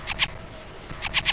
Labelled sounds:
Puna Snipe (Gallinago andina)
- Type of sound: alarm call
- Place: San Pablo Province, Cajamarca, Peru
- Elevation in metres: 2600
- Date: 2014-05-17 11:00